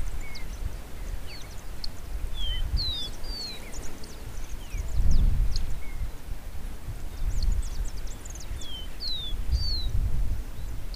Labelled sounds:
Tawny-bellied Seedeater (Sporophila hypoxantha)
- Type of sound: song